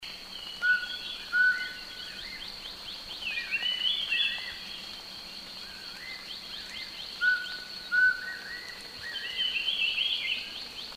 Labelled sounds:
Mountain Scops Owl (Otus spilocephalus)
- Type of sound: song
- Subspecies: hambroecki
- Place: Huben, Taiwan
- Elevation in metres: 240
- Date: 2009-04-27 05:30